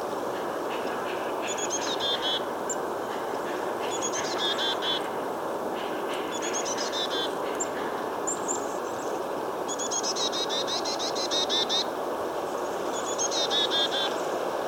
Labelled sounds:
Black-capped Chickadee (Poecile atricapillus)
- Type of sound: call